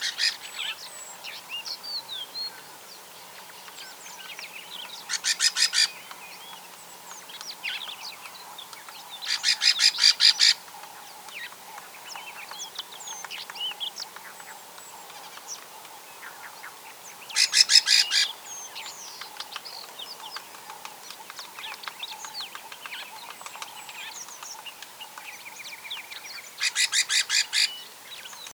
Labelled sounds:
Cardinal Woodpecker (Dendropicos fuscescens)
- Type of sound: call